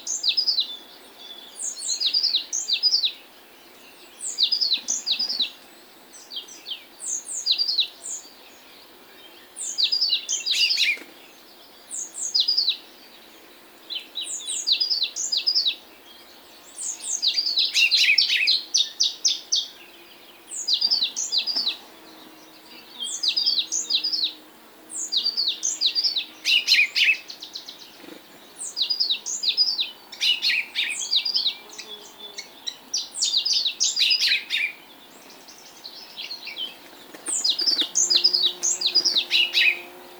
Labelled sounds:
African Blue Tit (Cyanistes teneriffae)
- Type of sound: song